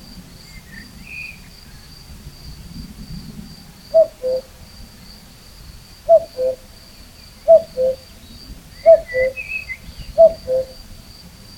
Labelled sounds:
Common Cuckoo (Cuculus canorus)
- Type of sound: song